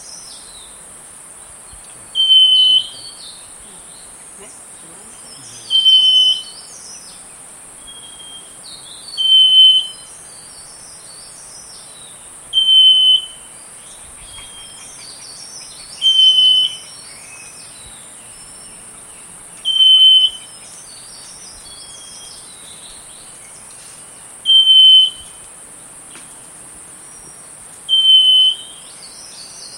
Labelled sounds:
Eyebrowed Wren-Babbler (Napothera epilepidota)
- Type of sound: call